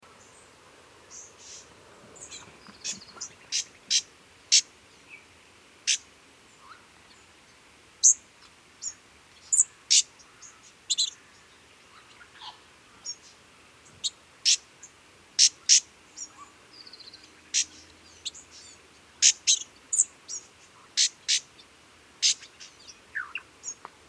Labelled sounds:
Brown Thornbill (Acanthiza pusilla)
- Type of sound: call
- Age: adult
- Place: Bakers Beach, Tasmania, Australia
- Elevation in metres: 10
- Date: 2020-06-24 10:00